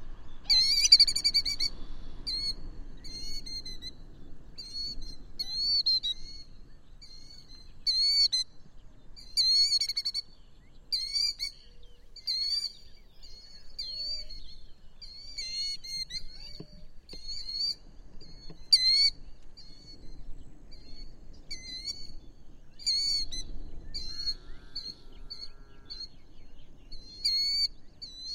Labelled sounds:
Killdeer (Charadrius vociferus)